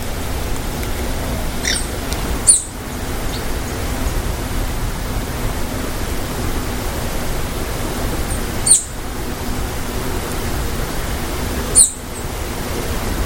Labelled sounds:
Rufous-bellied Thrush (Turdus rufiventris)
- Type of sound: call
- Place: Lençóis, Bahia, Brazil
- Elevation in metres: 600
- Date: 2012-05-15 10:02